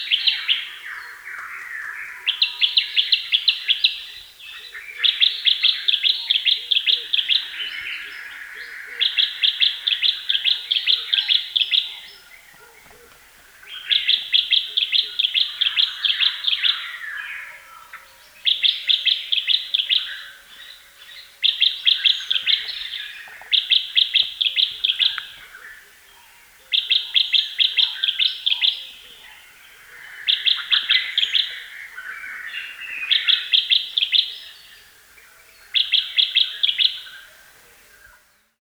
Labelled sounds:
Brown-headed Apalis (Apalis alticola)
- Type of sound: song